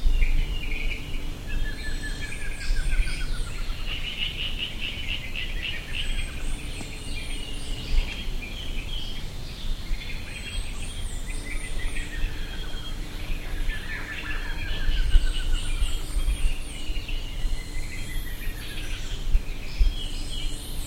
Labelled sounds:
Plain Antvireo (Dysithamnus mentalis)
- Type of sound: song